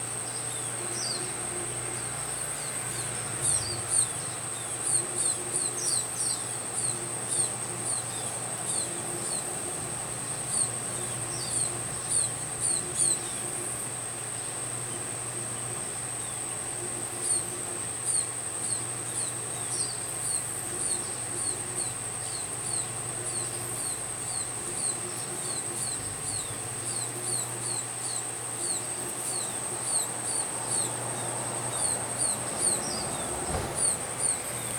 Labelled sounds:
Scaly-breasted Munia (Lonchura punctulata)